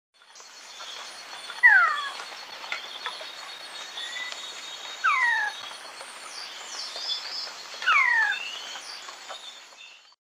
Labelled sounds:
Uniform Antshrike (Thamnophilus unicolor)
- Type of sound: call
- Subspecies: unicolor
- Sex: female
- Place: Pichincha: mid Chiriboga road, Ecuador
- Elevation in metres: 1900